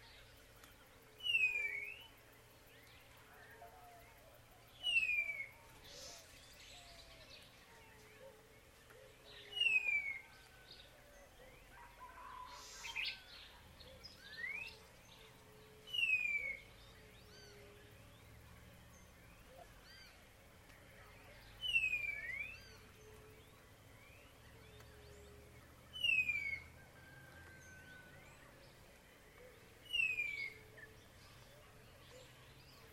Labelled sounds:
Rufous-backed Thrush (Turdus rufopalliatus)
- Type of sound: call